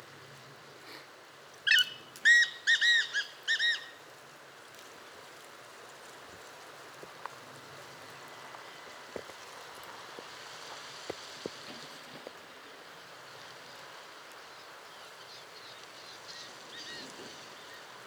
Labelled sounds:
Black Francolin (Francolinus francolinus)
- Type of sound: song
- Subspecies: arabistanicus
- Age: adult
- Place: Göksu deltası, Silifke, Mersin, Turkey
- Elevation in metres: 0
- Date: 2023-05-05 16:30